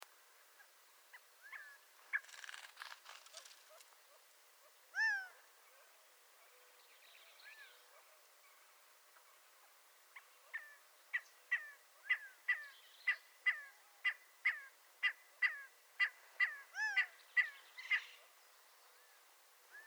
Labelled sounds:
Scaled Quail (Callipepla squamata)
- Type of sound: call
- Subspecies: pallida
- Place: San Bernardino National Wildlife Refuge, Cochise County, Arizona, United States
- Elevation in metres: 1100
- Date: 2020-04-10 07:05